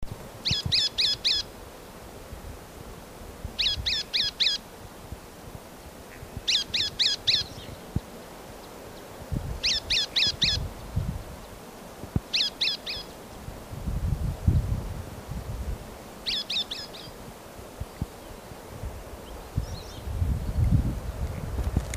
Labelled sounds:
Aberdare Cisticola (Cisticola aberdare)
- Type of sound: call
- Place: Fishing Lodge, Aberdares National Park, Kenya
- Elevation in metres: 3000
- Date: 2011-06-12